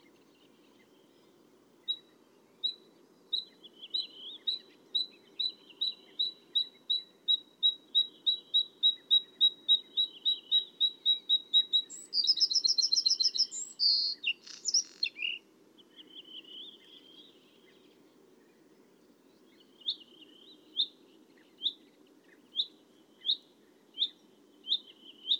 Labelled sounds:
Bluethroat (Luscinia svecica)
- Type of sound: song